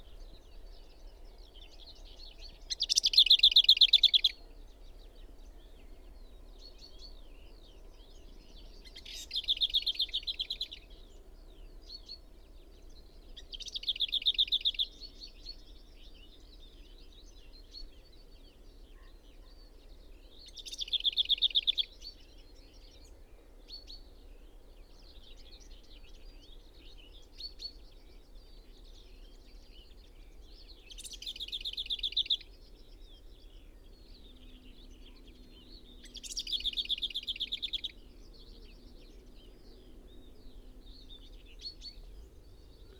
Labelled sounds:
Lesser Whitethroat (Curruca curruca)
- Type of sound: song
- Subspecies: curruca
- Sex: male
- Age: adult
- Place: Ryedale District (near Helperthorpe), North Yorkshire, England, United Kingdom
- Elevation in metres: 80
- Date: 2022-05-04 07:26